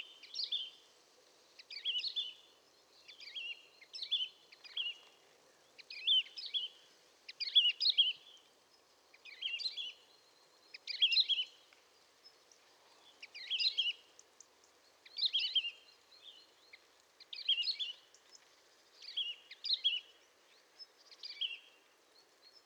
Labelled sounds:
Woodlark (Lullula arborea)